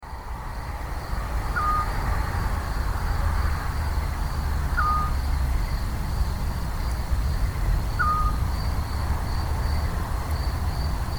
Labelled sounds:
Eurasian Scops Owl (Otus scops)
- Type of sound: song
- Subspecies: scops
- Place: Meinier, Genève, Switzerland
- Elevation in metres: 440
- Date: 2012-06-05 23:00
- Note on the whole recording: Vagrant in this part of Switzerland